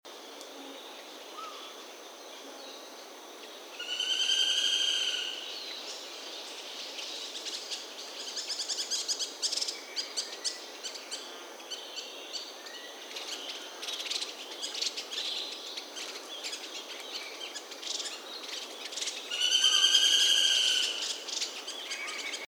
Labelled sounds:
Rufous Woodpecker (Micropternus brachyurus)
- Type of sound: song
- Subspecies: phaioceps
- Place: Mishmi, nr Chidu (km10-12), Arunachal Pradesh, India
- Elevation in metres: 600
- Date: 2013-04-07 08:00
- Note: This cut has been edited to reduce the length. Originally, the time between the end of the first and beginning of second song phrase was 35 seconds. Bird not seen but identified by comparison with other recordings of various species likely in this area. The NE Indian race phaioceps is quite distinctive, including the song. Compare with XC79724 and see the discussion under that recording